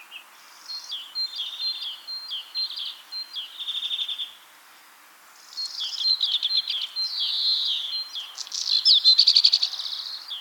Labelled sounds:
Black Redstart (Phoenicurus ochruros)
- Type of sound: song